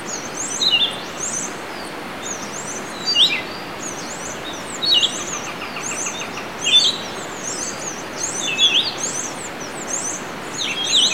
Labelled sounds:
Andean Solitaire (Myadestes ralloides)
- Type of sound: song